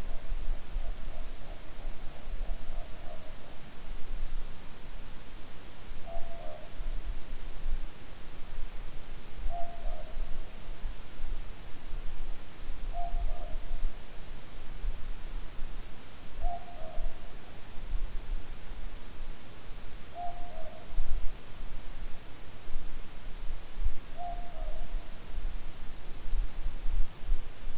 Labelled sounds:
Australian Boobook (Ninox boobook)
- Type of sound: song